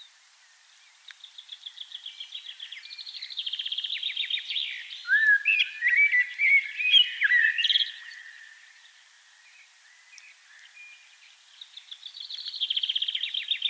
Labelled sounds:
Common Blackbird (Turdus merula)
- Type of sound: song